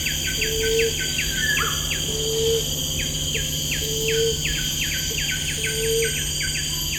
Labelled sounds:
Common Emerald Dove (Chalcophaps indica)
- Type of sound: call
- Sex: male
- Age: adult
- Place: Thomson Nature Park, Singapore
- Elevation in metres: 50
- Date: 2021-07-17 09:40
- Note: Bird was calling from a tree